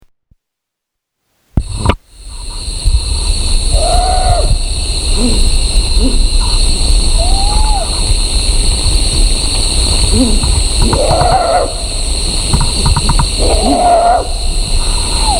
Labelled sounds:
Black-banded Owl (Strix huhula)
- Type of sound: begging call, call
- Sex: female, male
- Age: juvenile
- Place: Parque Provincial Cruce Caballero, Argentina
- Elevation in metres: 650
- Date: 2010-11-19 19:30
- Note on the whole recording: Near active nest. Corresponds to Fig 2H of Bodrati A, Cockle KL (2013) Distribution, nesting, and vocalizations of the Black-banded Owl (Ciccaba huhula albomarginata) in Argentina. Ornitologia Neotropical 24:169-182. Recording not modified. Primary forest